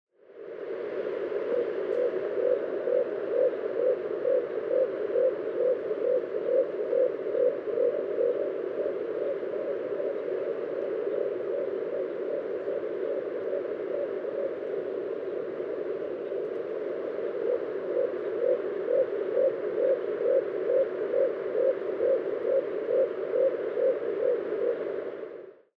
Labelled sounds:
White-winged Collared Dove (Streptopelia reichenowi)
- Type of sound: song
- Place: Dawa River, Ethiopia
- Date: 2015-12-14 10:00